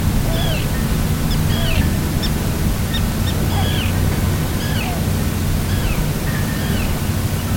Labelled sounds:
Great Black-backed Gull (Larus marinus)
- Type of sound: call
- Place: Sandy Hook, Monmouth Co., NJ, United States
- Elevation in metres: 0
- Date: 2020-07-24 08:00